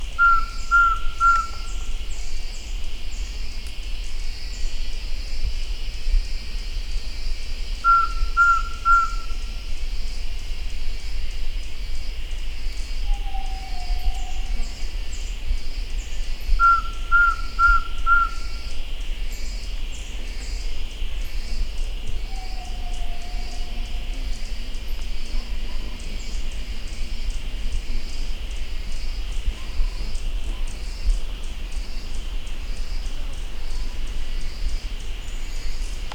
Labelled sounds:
East Brazilian Pygmy Owl (Glaucidium minutissimum)
- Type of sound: song
- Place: Marliéria, Minas Gerais, Brazil
- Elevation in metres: 550
- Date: 2018-01-20 11:00